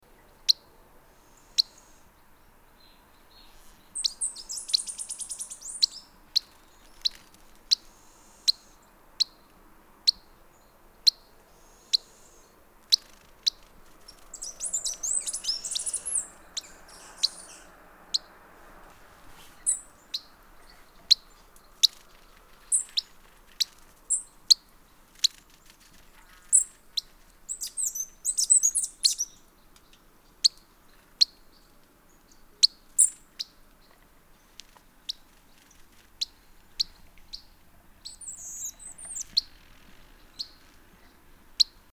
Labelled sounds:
Black-capped Flycatcher (Empidonax atriceps)
- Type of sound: call
- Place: Providencia Road, Cerro de la Muerte, San Jose, Costa Rica
- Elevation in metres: 2700
- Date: 2011-02-06 10:00